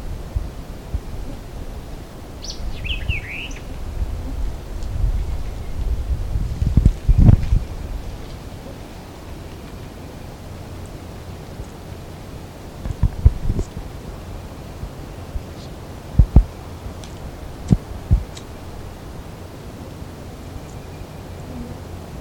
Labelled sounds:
White-eyed Vireo (Vireo griseus)
- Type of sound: song